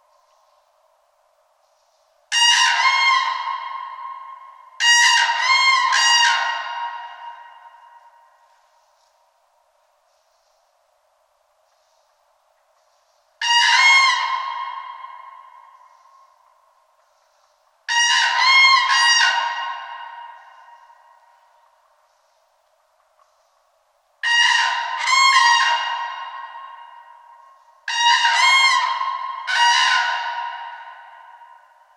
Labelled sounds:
Common Crane (Grus grus)
- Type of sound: call